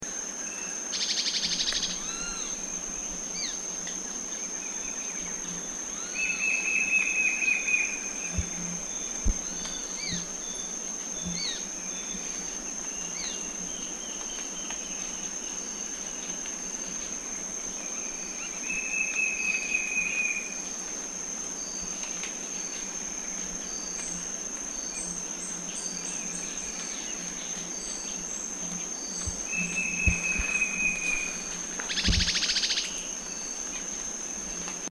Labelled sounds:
Silvery-flanked Antwren (Myrmotherula luctuosa)
- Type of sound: alarm call, call
- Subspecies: luctuosa
- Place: Santa Cruz Cabrália, Bahia, Brazil
- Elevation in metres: 130
- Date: 2011-10-28 07:00
- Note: FNJV 29761 - Casa da Floresta